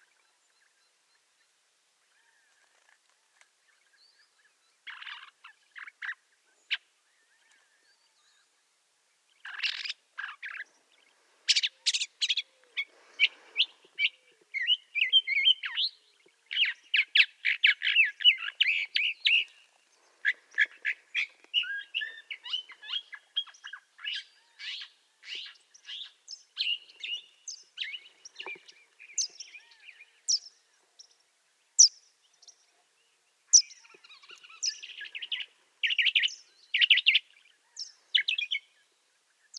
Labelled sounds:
Northern Mockingbird (Mimus polyglottos)
- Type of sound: song